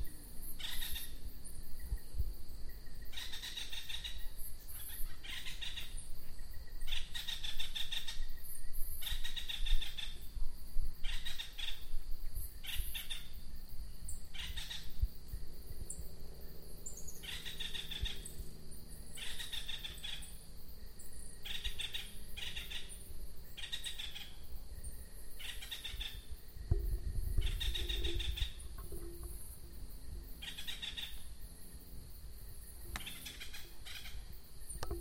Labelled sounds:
Acorn Woodpecker (Melanerpes formicivorus)